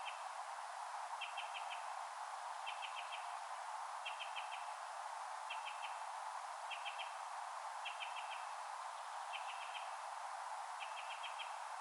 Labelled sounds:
Red Crossbill (Loxia curvirostra)
- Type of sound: call